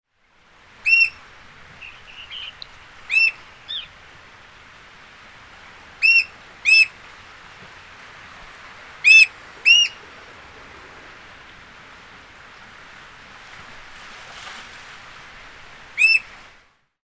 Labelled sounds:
Blackish Oystercatcher (Haematopus ater)
- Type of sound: call
- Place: Paracas peninsula, Ica, Peru
- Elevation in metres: 220
- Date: 2016-12-06